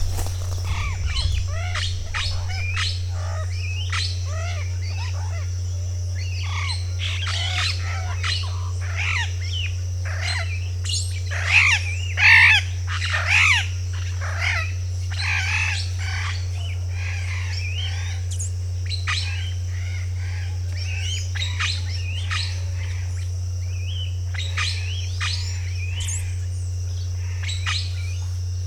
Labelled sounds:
Blue-headed Macaw (Primolius couloni)
- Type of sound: call
- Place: CICRA, Madre de Dios, PE, Bolivia
- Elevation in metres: 350
- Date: 2006-08-20 16:54
- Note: track T1007. Habitat: Disturbed riverine vegetation. Weather: Clear. Perch height: 15m. Distance to observer: 20m. Id-ed by: Voice+sight. Sex of main vocalizer: ?. Number vocalizing: 3